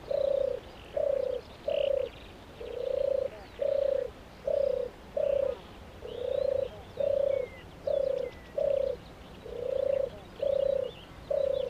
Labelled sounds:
European Turtle Dove (Streptopelia turtur)
- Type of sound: song